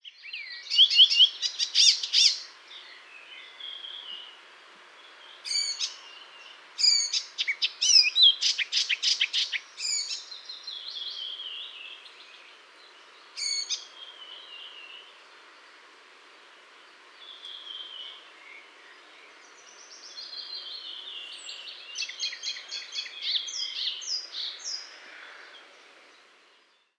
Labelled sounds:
Icterine Warbler (Hippolais icterina)
- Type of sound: song
- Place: Terråk, Bindal, Nordland, Norway
- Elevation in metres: 10
- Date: 2021-06-03 11:25